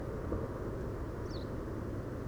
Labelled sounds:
White Wagtail (Motacilla alba)
- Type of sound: nocturnal flight call
- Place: Saint-Junien, Haute-Vienne, Nouvelle-Aquitaine, France
- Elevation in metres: 220
- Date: 2022-03-28 04:17
- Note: Thank you for your help...Anthus sp or Motacilla sp ?